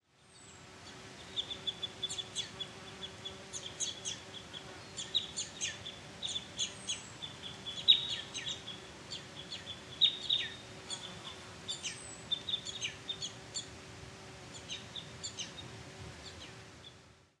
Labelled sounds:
Parrot Crossbill (Loxia pytyopsittacus)
- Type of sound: flight call
- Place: Kåddis, Umeå, Västerbottens län, Sweden
- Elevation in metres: 60
- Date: 2023-07-30 08:00
- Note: SNR 36dB (ISO/ITU). Call type N21